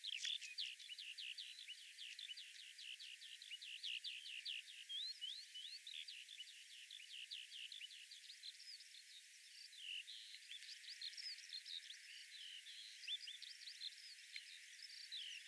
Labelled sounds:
Eurasian Skylark (Alauda arvensis)